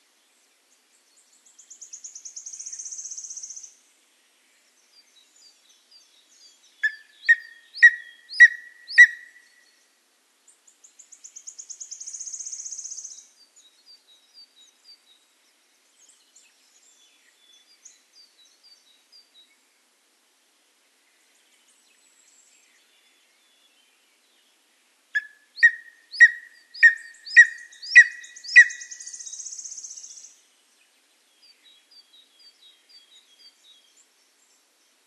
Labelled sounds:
Greater Spotted Eagle (Clanga clanga)
- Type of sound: call